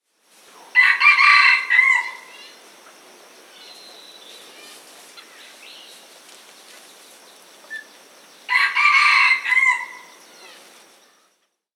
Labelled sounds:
Red Junglefowl (Gallus gallus)
- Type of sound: song
- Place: Tambon Huai Mae Priang, Amphoe Kaeng Krachan, Chang Wat Phetchaburi, Thailand
- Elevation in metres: 170
- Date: 2016-04-13 16:30